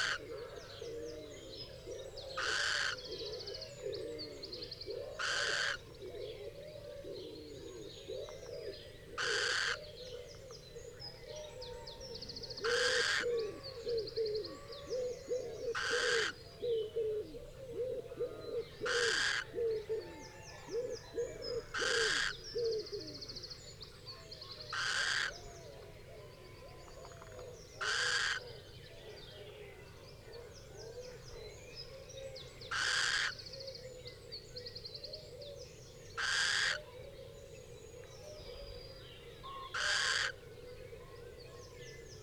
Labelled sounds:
Little Owl (Athene noctua)
- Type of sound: call